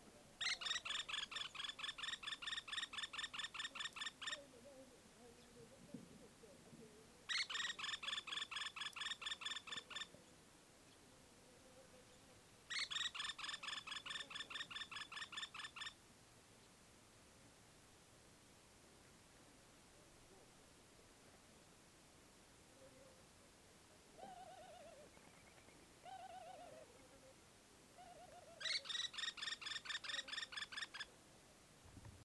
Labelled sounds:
African Grey Woodpecker (Dendropicos goertae)